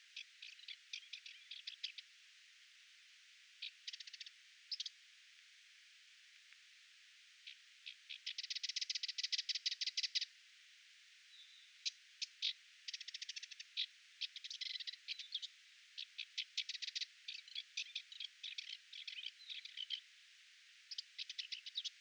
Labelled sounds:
Cyprus Warbler (Curruca melanothorax)
- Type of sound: song